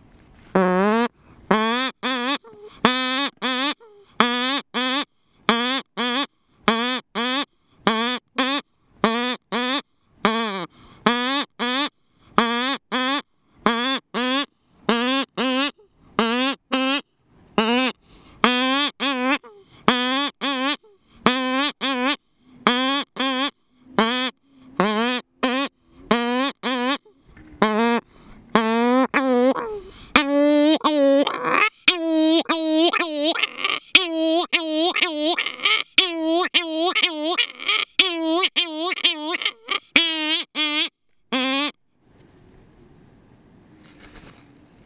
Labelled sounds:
Cory's Shearwater (Calonectris borealis)
- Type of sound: song